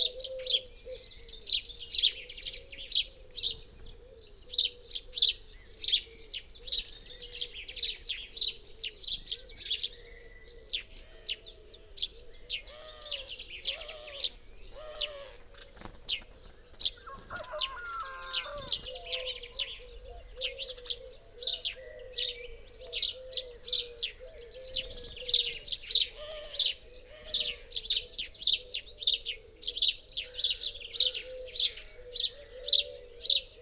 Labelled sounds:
House Sparrow (Passer domesticus)
- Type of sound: call